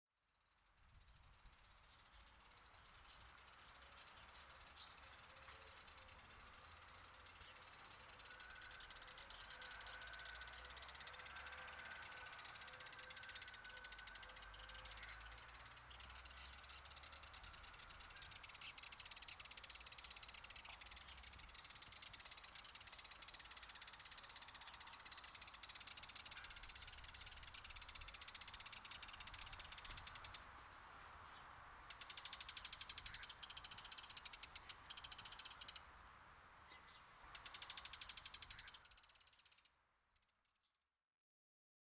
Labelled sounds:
Sardinian Warbler (Curruca melanocephala)
- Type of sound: call
- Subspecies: melanocephala
- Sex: male
- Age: adult
- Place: Premià de Mar, Spain
- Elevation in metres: 0
- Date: 2022-04-26 11:30